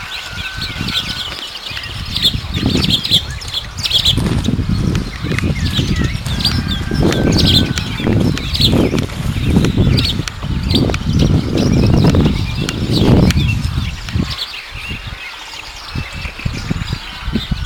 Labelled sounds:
Song Thrush (Turdus philomelos)
- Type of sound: song